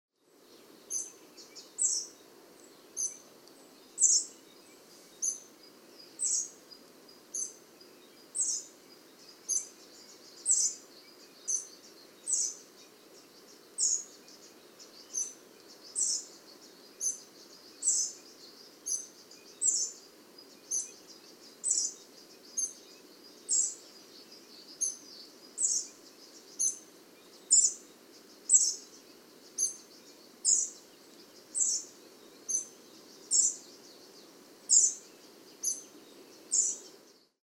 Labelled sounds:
African Dusky Flycatcher (Muscicapa adusta)
- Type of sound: song
- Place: Harold Porter Botanical garden, Betty's Bay, Western Cape, South Africa
- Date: 2017-09-26 10:00